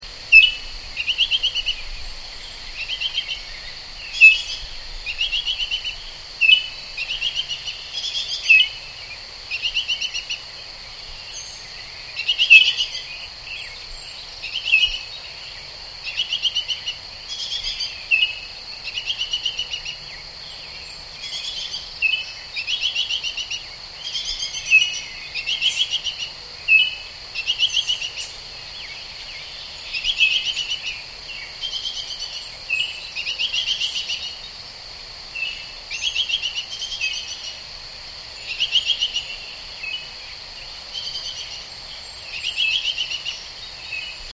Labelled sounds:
Baltimore Oriole (Icterus galbula)
- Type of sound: adult male, begging call
- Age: juvenile
- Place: United States Lower Moreland (near Huntingdon Valley), Montgomery, Pennsylvania, United States
- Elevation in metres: 40
- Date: 2013-06-08 07:30